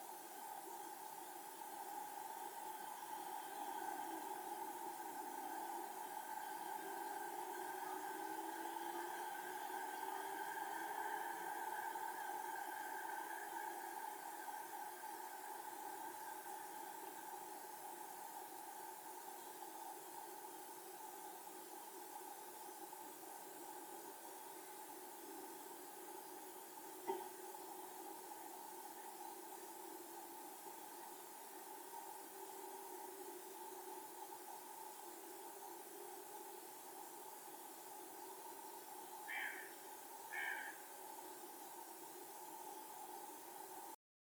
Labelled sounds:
Carrion Crow (Corvus corone)
- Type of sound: call
- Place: Bobingen / Schwettinger -in Bayern, Germany
- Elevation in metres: 516
- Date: 2021-12-27